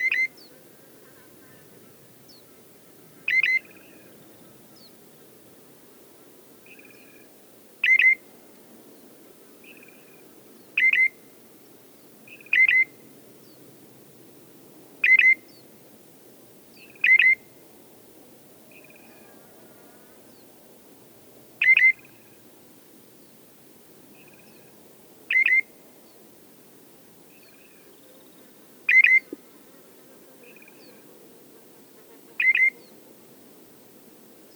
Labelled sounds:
Loggerhead Shrike (Lanius ludovicianus)
- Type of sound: song